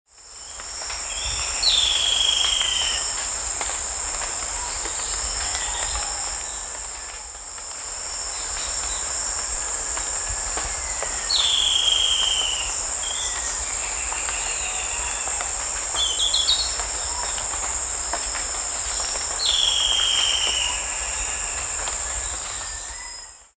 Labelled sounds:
Streak-headed Woodcreeper (Lepidocolaptes souleyetii)
- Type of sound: song
- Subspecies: esmeraldae
- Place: Esmeraldas: Playa de Oro, village and vicinity, Río Santiago, Ecuador
- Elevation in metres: 60